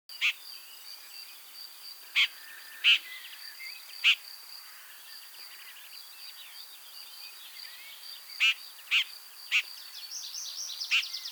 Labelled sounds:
Red-backed Shrike (Lanius collurio)
- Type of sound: call, imitation, song
- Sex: male
- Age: adult
- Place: Oberes Moos (near Vilgertshofen), Landsberg/Lech, Oberbayern, Bayern, Germany
- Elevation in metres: 700
- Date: 2021-06-04 09:04
- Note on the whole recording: sings and calls in big willow bushes, moving from one to the other